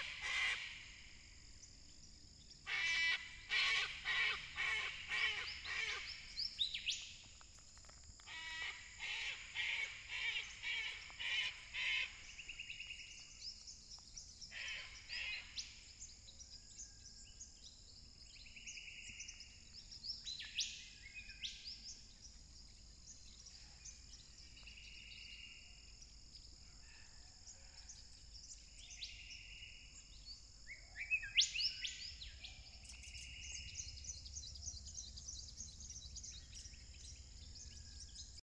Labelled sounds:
Sulphur-crested Cockatoo (Cacatua galerita)
- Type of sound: call, song
- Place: Danbulla, Tablelands Regional, Queensland, Australia
- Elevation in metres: 700
- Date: 2010-10-05 07:00
- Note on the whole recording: A parrot species, could be Sulfur Crested Cockatoo